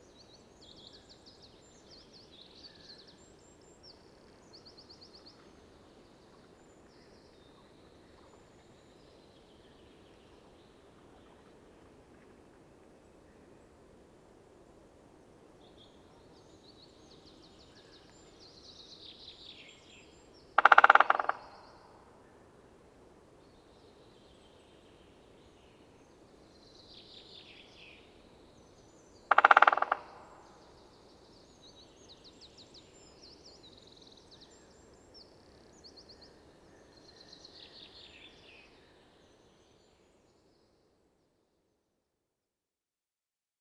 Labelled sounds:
Great Spotted Woodpecker (Dendrocopos major)
- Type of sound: drumming